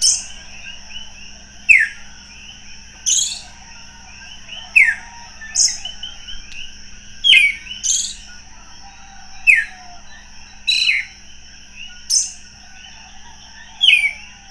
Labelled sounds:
Red-legged Thrush (Turdus plumbeus)
- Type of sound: song